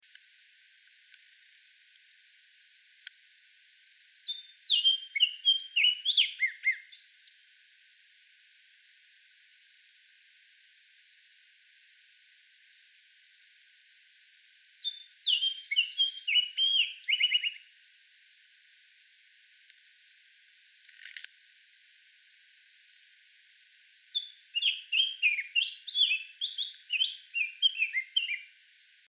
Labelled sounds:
Black-thighed Grosbeak (Pheucticus tibialis)
- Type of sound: song
- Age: adult
- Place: Cerro Azahar, La Paz, San Ramón, Provincia de Alajuela, Costa Rica
- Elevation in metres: 1600
- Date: 2018-05-27 10:00